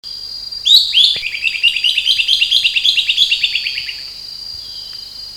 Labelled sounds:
Malaysian Hawk-Cuckoo (Hierococcyx fugax)
- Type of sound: song
- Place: Khao Nor Chu Chi, Krabi, Thailand
- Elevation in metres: 70
- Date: 1988-04-21 11:10